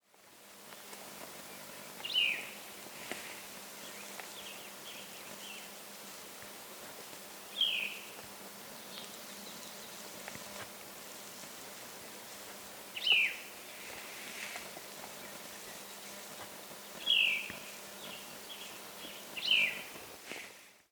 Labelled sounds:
Plumbeous Vireo (Vireo plumbeus)
- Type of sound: song
- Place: Walsenburg, Huerfano County, Colorado, United States
- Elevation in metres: 2100
- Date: 2018-06-22 7:36